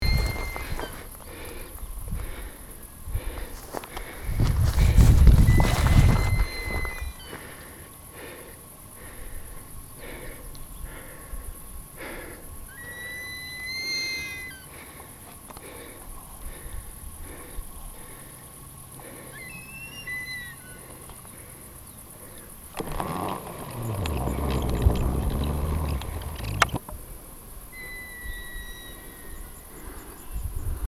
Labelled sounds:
Chaco Eagle (Buteogallus coronatus)
- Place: Lavras, Minas Gerais, Brazil
- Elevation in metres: 1073
- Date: 2009-12-13 14:30